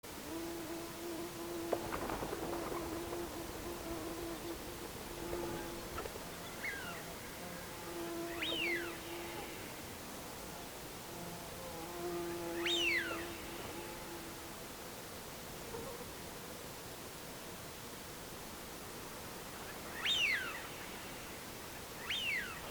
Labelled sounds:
Eurasian Wigeon (Mareca penelope)
- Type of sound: song
- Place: Momskiy Natsional'nyy Ulus, Sakha Republic, Russian Federation
- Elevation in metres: 500
- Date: 2021-06-12 22:00